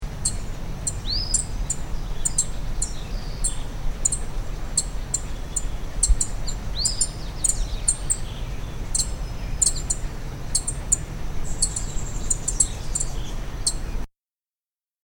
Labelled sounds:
Striped Sparrow (Oriturus superciliosus)
- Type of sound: call
- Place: MX Distrito federal la Loma baja, Mexico
- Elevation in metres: 2300
- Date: 2010-06-20